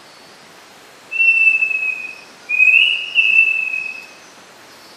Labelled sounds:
Brown-winged Schiffornis (Schiffornis turdina)
- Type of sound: song
- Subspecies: intermedia
- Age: adult
- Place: ESEC de Murici, Murici-AL, Alagoas, Brazil
- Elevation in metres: 600
- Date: 2022-01-12 11:50